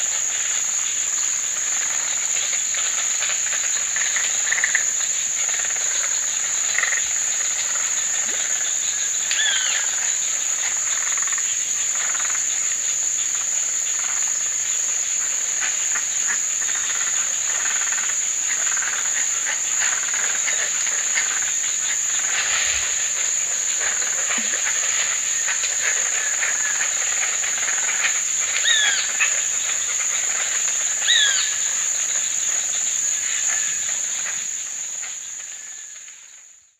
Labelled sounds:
Agami Heron (Agamia agami)
- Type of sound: song